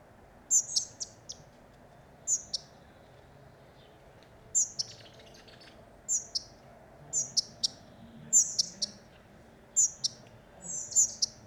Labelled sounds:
Spotted Flycatcher (Muscicapa striata)